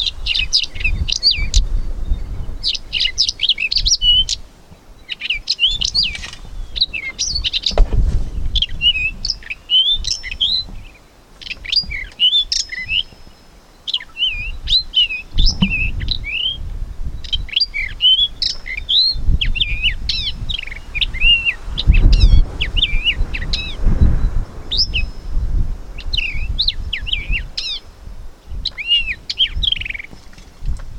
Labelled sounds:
Melodious Lark (Mirafra cheniana)